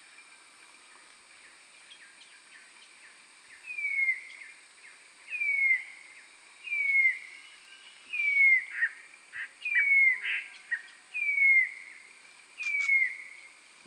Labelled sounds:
Slaty-capped Shrike-Vireo (Vireolanius leucotis)
- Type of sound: song